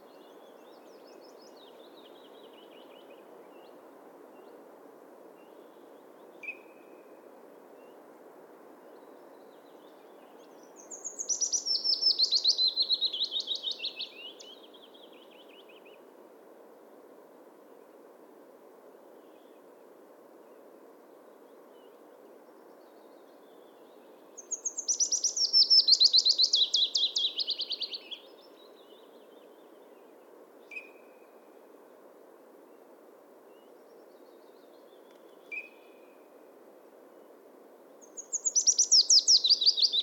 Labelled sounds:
Willow Warbler (Phylloscopus trochilus)
- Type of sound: song